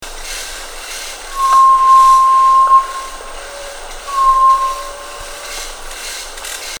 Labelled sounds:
White-throated Tinamou (Tinamus guttatus)
- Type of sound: canto
- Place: Mutum - Transecto 7 - ME, Porto Velho-RO, Rondônia, Brazil
- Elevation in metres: 240
- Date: 2015-10-26 09:55
- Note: habitat:Amazônia - Terra Firme; recorder:Sony PCM-M10; microphone:Sennheiser ME-066; volume setting:7.; weather:Ensolarado